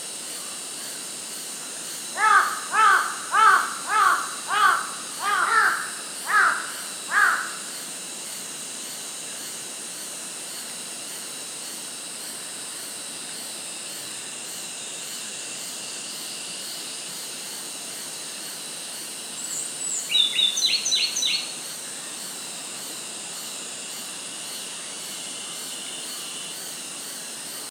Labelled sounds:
Okinawa Robin (Larvivora namiyei)
- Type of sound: song